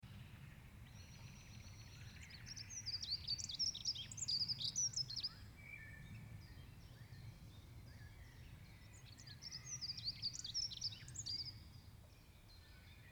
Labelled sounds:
Dunnock (Prunella modularis)
- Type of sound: song
- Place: Naturpark Stromberg-Heuchelberg, Baden-Württemberg, Germany
- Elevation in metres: 340
- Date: 2014-03-23